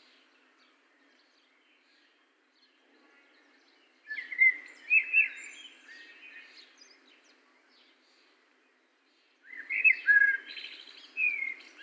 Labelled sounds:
Common Blackbird (Turdus merula)